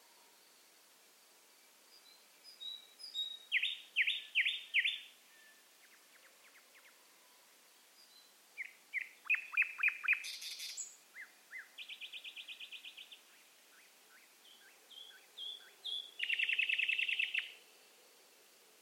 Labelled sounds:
Common Nightingale (Luscinia megarhynchos)
- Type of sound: song